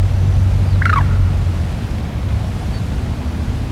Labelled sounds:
Common Moorhen (Gallinula chloropus)
- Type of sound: call
- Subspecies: orientalis
- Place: near Yap International Airport, Yap, Federated States of Micronesia, Micronesia
- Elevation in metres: 200
- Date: 2008-10-18 12:00
- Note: This is a very scarce bird on Yap. Could it be resident and thus ssp guami?